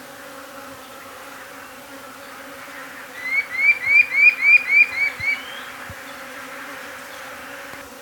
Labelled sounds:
Red-billed Scythebill (Campylorhamphus trochilirostris)
- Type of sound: song
- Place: Blumental, Teniente Primero Manuel Irala Fernández, Presidente Hayes, Paraguay
- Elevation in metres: 110
- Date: 2014-09-17 06:30